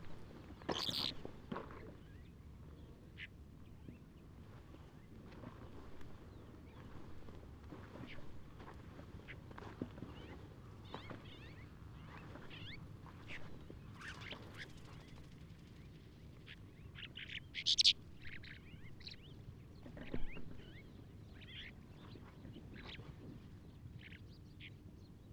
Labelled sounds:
Bimaculated Lark (Melanocorypha bimaculata)
- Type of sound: flight call
- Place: Dubai, United Arab Emirates
- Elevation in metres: 100
- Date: 2023-10-25 08:30